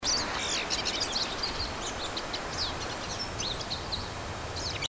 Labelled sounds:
Pine Siskin (Spinus pinus)
- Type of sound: call, song
- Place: United States Clingman's Dome, Great Smoky Mountains National Park, North Carolina, United States
- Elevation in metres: 2000
- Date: 2013-06-12 08:00